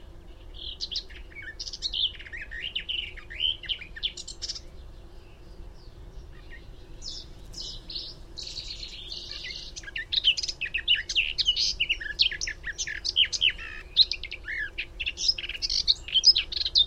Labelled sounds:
Garden Warbler (Sylvia borin)